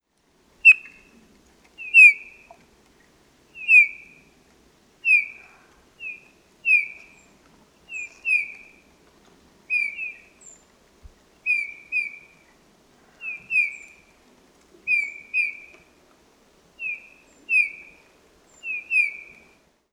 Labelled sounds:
Eurasian Bullfinch (Pyrrhula pyrrhula)
- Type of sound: call
- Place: Bäcksjön, Umeå, Västerbottens län, Sweden
- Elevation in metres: 70
- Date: 2022-02-02 08:00